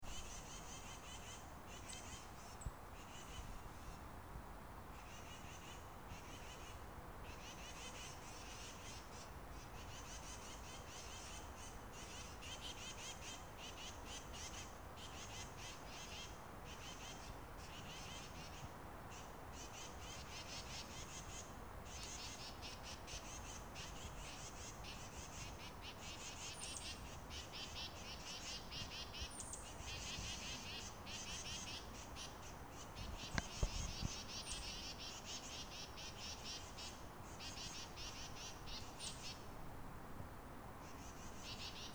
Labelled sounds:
Tufted Titmouse (Baeolophus bicolor)
- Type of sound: call
- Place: Bedford (near Mount Kisco), Westchester County, New York, United States
- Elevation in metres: 190
- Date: 2018-01-23 15:30